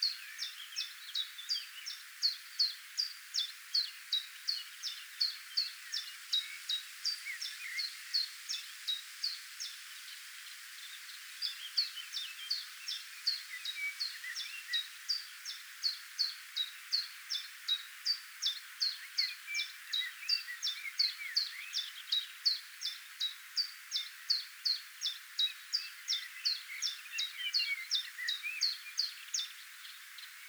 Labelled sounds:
Common Chiffchaff (Phylloscopus collybita)
- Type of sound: song